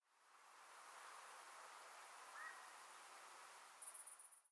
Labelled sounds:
Black-crowned Night Heron (Nycticorax nycticorax)
- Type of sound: nocturnal flight call
- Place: Waltenheim, Haut-Rhin, Grand Est, France
- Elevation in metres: 280
- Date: 2020-06-30 23:50
- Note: Recorded with Olympus LS-P4 and Primo EM-172 microphones Filters used : High-pass filter 1000 Hz -12dB, Fade in, Fade out, Amplify +10dB